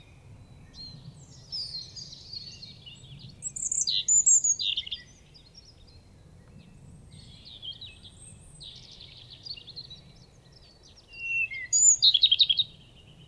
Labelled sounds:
European Robin (Erithacus rubecula)
- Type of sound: song
- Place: Värnamo Municipality, Jonkoping County, Sweden
- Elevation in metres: 170
- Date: 2023-04-24 17:30